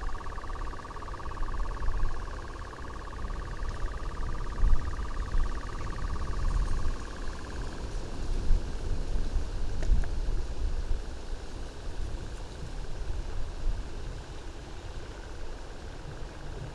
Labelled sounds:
European Nightjar (Caprimulgus europaeus)